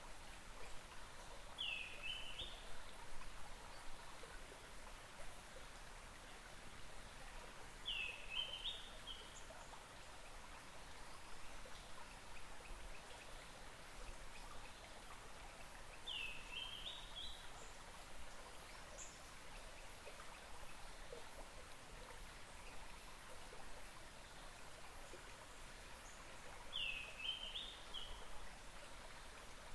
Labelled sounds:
Greenish Schiffornis (Schiffornis virescens)
- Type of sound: song
- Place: Rio Bonito de Baixo - Nova Friburgo - RJ, Brazil
- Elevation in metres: 850
- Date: 2015-08-29 15:00